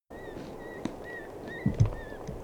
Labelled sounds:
Siberian Jay (Perisoreus infaustus)
- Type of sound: song
- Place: Lavskrikeleden, Fulufjällets nationalpark, Älvdalen, Dalarna, Sweden
- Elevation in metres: 750
- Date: 2021-03-09 08:46